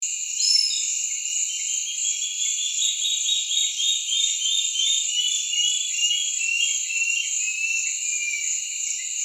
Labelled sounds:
Water Thick-knee (Burhinus vermiculatus)
- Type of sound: call
- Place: Luangwa, Lusaka Province, Zambia
- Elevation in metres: 380
- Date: 2019-05-15 18:00